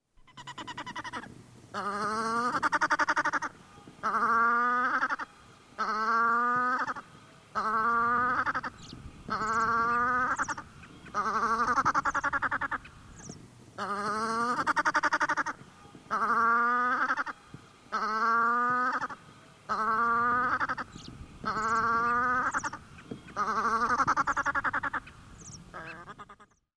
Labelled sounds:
Red-necked Grebe (Podiceps grisegena)
- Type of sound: call
- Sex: male
- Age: adult
- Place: Thompson-Nicola P (near Pinantan Lake), Thompson-Nicola, British Columbia, Canada
- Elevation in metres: 750
- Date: 1992-04-03 07:00